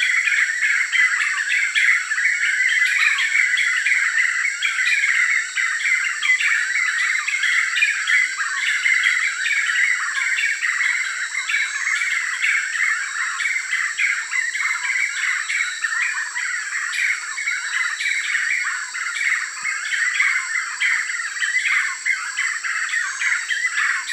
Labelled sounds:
Black-fronted Nunbird (Monasa nigrifrons)
- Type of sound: song